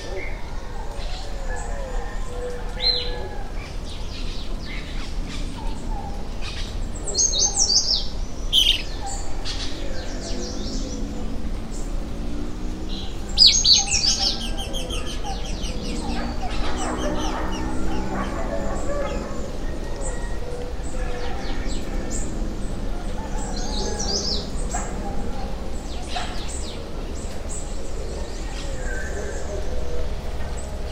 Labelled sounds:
Caribbean Elaenia (Elaenia martinica)
- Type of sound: song